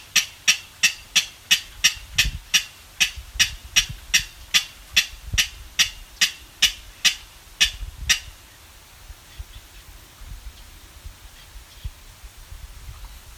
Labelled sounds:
King Rail (Rallus elegans)